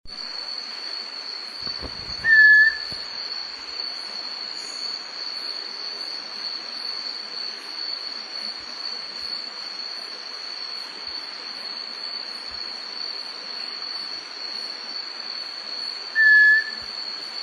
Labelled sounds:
Sangihe Scops Owl (Otus collari)
- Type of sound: call
- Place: Sangihe Island, Sulawesi, Indonesia
- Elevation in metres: 40
- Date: 2007-08-14 21:03